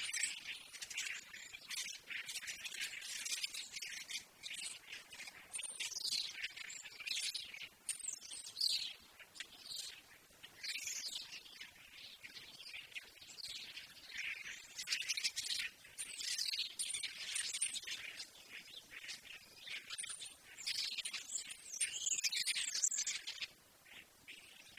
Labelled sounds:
Common Starling (Sturnus vulgaris)